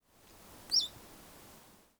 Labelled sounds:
Common Chiffchaff (Phylloscopus collybita)
- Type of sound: sweeoo call
- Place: Saint-Marcel-Campes, Tarn, Occitanie, France
- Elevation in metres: 300
- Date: 2017-01-08 13:30
- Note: Same bird as XC354458 and XC354459